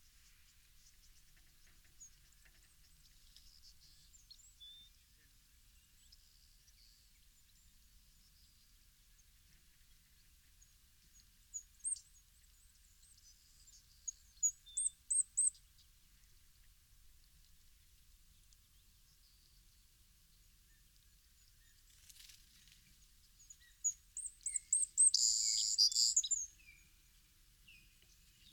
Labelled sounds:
Savannah Sparrow (Passerculus sandwichensis)
- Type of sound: song